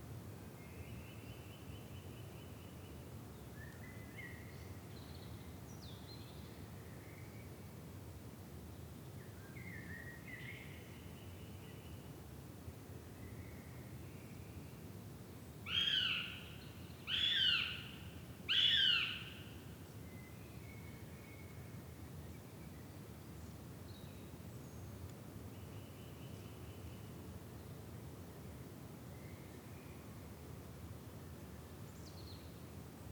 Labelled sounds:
Northern Goshawk (Accipiter gentilis)